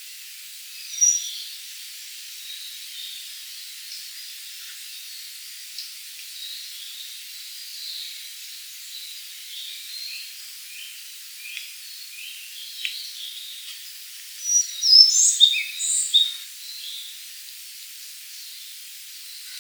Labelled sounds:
Collared Flycatcher (Ficedula albicollis)